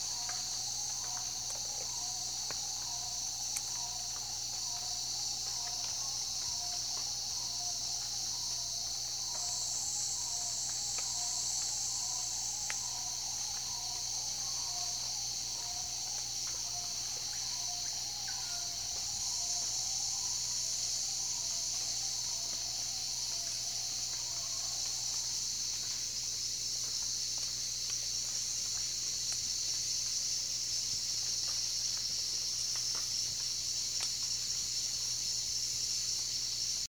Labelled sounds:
Marbled Wood Quail (Odontophorus gujanensis)